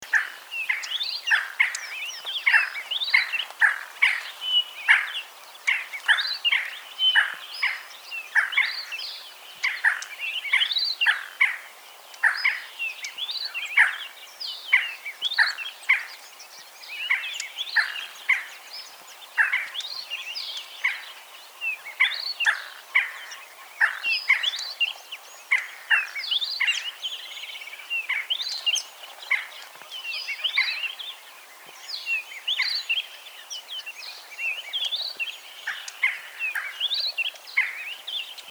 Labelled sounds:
Black-throated Barbet (Tricholaema melanocephala)
- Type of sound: call
- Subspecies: stigmatothorax
- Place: Road past Engikaret, Monduli, Arusha Region, Tanzania
- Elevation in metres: 1400
- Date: 2017-11-12 06:11
- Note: [many thanks to James Bradley for assisting with identification]